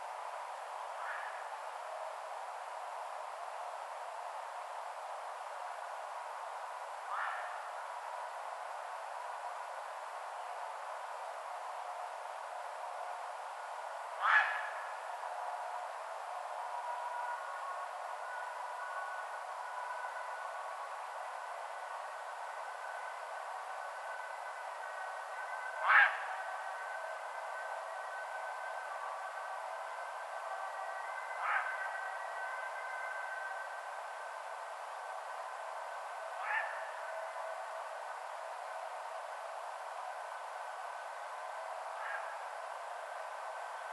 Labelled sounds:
Grey Heron (Ardea cinerea)
- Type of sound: call